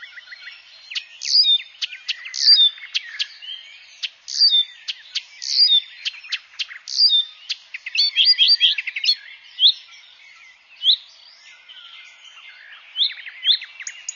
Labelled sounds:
Blyth's Reed Warbler (Acrocephalus dumetorum)